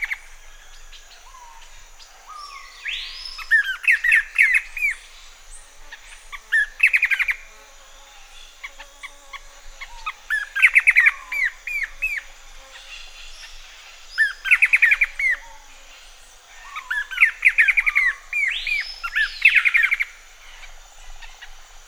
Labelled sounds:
Blackish Antbird (Cercomacroides nigrescens)
- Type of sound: song